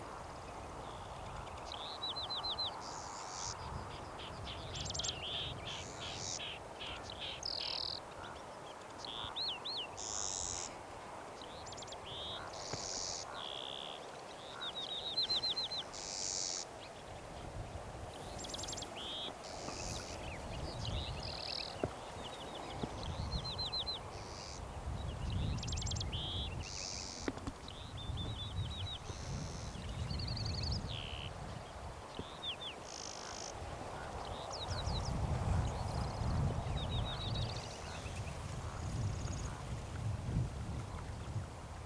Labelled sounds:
Grass Wren (Cistothorus platensis)
- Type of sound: song
- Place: Fómeque, Cundinamarca - Valle del Frailejón - PNN Chingaza, Colombia
- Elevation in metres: 3200
- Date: 2016-10-12 09:00